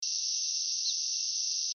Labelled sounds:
Ortolan Bunting (Emberiza hortulana)
- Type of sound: flight call
- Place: Lommel, Limburg, Vlaanderen, Belgium
- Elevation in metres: 50
- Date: 2018-08-26 01:30